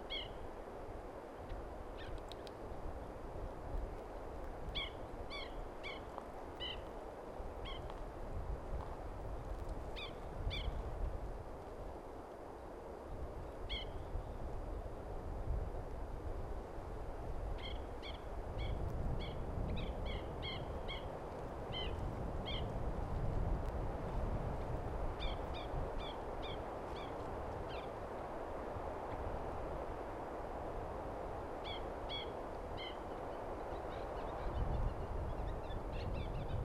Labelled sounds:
White-breasted Nuthatch (Sitta carolinensis)
- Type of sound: call